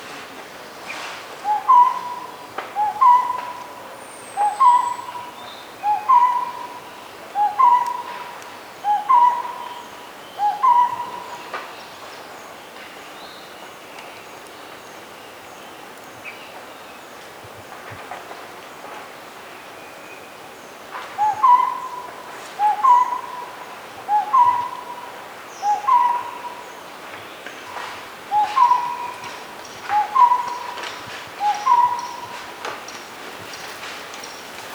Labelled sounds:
Lineated Barbet (Psilopogon lineatus)
- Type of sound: call, song
- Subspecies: hodgsoni
- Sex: male
- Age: adult
- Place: Inthakhin, Mae Taeng District, Chiang Mai, Thailand
- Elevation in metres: 400
- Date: 2024-02-29 13:00